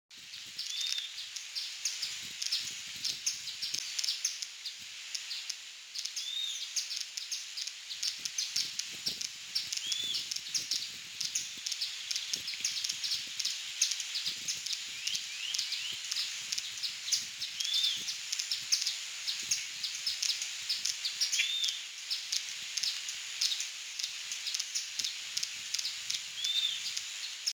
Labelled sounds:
Mangrove Hummingbird (Amazilia boucardi)
- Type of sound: flight call
- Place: Playa del Rey wetlands, Puntarenas, Costa Rica
- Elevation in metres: 10
- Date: 2014-11-05 13:30
- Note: Bird was feeding on Thalia reticulata flowers. Location not too far from Mangrove forest